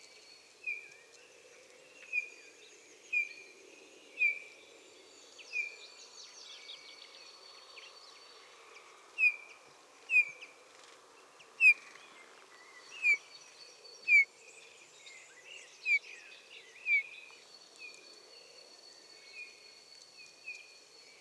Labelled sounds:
Eurasian Bullfinch (Pyrrhula pyrrhula)
- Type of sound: flight call
- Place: Viry, Jura, Bourgogne-Franche-Comté, France
- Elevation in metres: 800
- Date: 2021-02-28 15:00